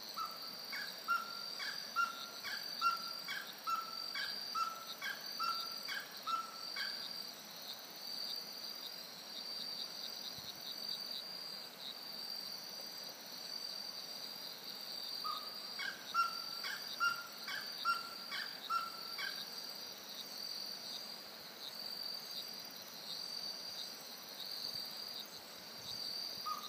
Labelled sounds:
Grey-cowled Wood Rail (Aramides cajaneus)
- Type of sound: song